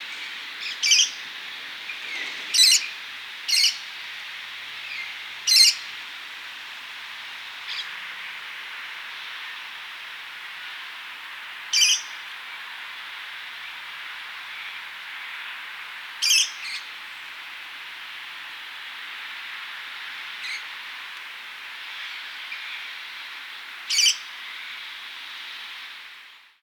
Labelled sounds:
Musk Lorikeet (Glossopsitta concinna)
- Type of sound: call
- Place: Sorell, Sorell Council, Tasmania, Australia
- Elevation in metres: 10
- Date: 2017-08-21 09:00
- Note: Calls made while feeding